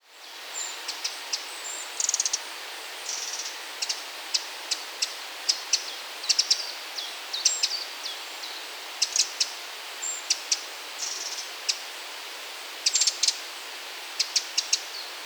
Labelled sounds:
Eurasian Wren (Troglodytes troglodytes)
- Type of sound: begging call, call
- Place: Gemeinde Schlins (near Röns), Feldkirch, Vorarlberg, Austria
- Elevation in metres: 600
- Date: 2021-06-25 17:50